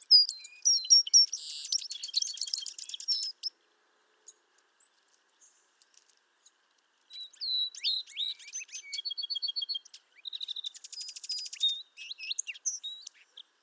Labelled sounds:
Song Sparrow (Melospiza melodia)
- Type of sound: song